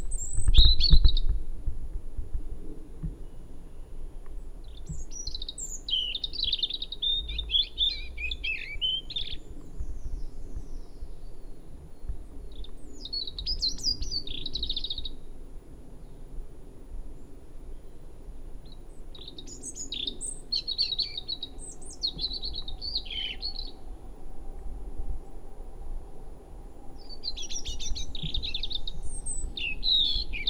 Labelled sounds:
European Robin (Erithacus rubecula)
- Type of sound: song